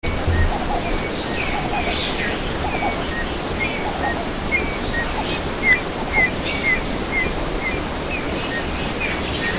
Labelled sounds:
African Grey Hornbill (Lophoceros nasutus)
- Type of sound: song
- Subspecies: nasutus
- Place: Mole National Park, Ghana
- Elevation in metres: 200
- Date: 2010-03-08